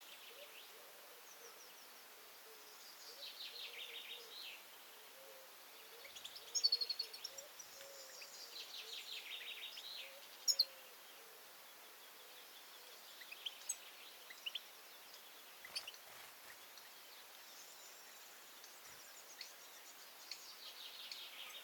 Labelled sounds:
European Goldfinch (Carduelis carduelis)
- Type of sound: begging call, call, flight call
- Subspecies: parva
- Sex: female, male
- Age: adult, juvenile
- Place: Valle del Guadiato (near Villaviciosa de Córdoba), Córdoba, Andalucía, Spain
- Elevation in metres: 320
- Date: 2019-05-20
- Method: in the hand
- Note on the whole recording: Grupo familiar. Hábitat de mosaico con pastizal y bosque mediterráneo con estrato arbóreo y arbustivo